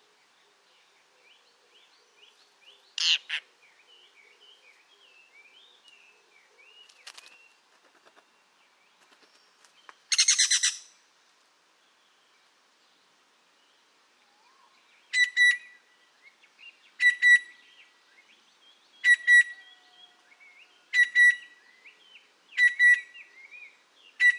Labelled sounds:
Chestnut-winged Cuckoo (Clamator coromandus)